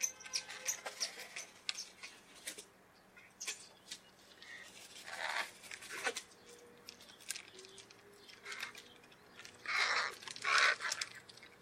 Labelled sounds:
Hooded Crow (Corvus cornix)